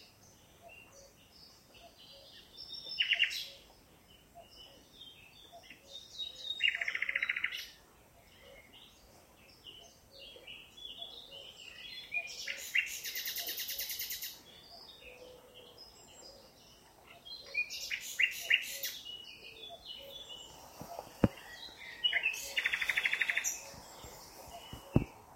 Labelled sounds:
Common Nightingale (Luscinia megarhynchos)